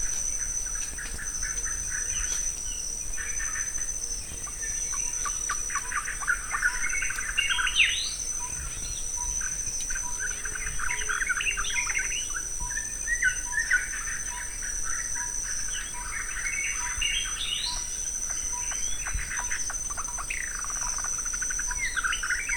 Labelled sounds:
Western Nicator (Nicator chloris)
- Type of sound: song